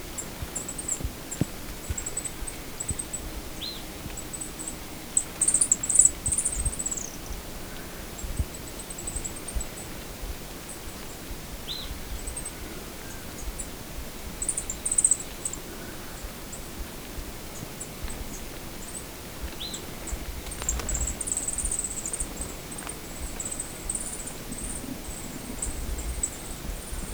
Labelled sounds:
Pearled Treerunner (Margarornis squamiger)